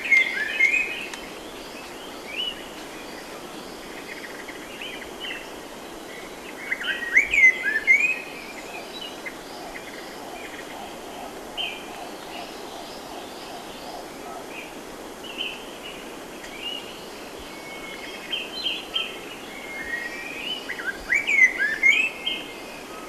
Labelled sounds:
Tanzanian Illadopsis (Illadopsis distans)
- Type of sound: song